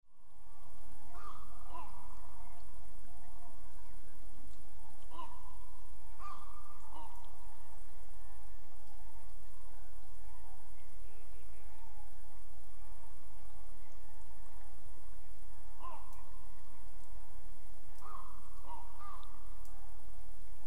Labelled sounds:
Eurasian Bittern (Botaurus stellaris)
- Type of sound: flight call, nocturnal flight call
- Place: Akcja Siemianowka Bird Ringing Station (near Siemianowka), Podlaskie Voivodeship, Poland
- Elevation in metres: 150
- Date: 2021-09-12 18:30